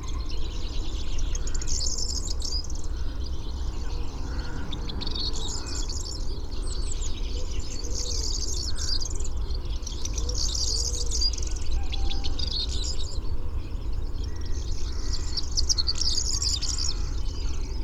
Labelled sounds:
Corn Bunting (Emberiza calandra)